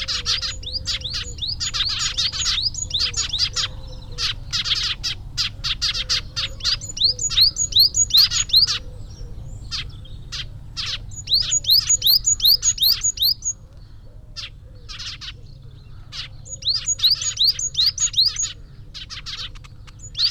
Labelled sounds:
Eurasian Tree Sparrow (Passer montanus)
- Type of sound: call